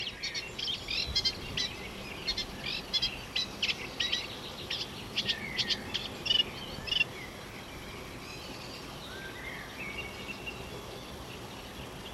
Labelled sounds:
Eurasian Reed Warbler (Acrocephalus scirpaceus)
- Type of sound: song
- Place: Meine, Germany
- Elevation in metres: 79
- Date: 2013-05-23 13:49